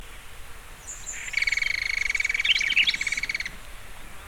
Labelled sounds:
Pearly-vented Tody-Tyrant (Hemitriccus margaritaceiventer)
- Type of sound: call
- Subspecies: impiger
- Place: Quibor - Sanare road, Lara, Venezuela
- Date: 2000-07-22 09:00
- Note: ID certainty 90%. (Archiv. tape 111 side A track 27 seq. A)